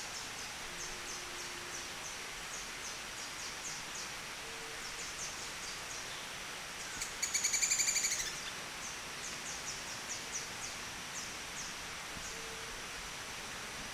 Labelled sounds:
Sepia-capped Flycatcher (Leptopogon amaurocephalus)
- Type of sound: song